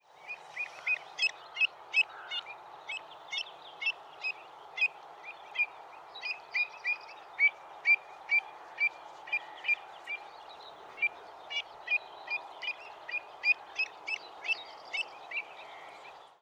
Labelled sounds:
Pied Avocet (Recurvirostra avosetta)
- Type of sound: call
- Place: Äspet, Kristianstad Municipality, Skåne län, Sweden
- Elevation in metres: 0
- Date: 2019-05-29 06:00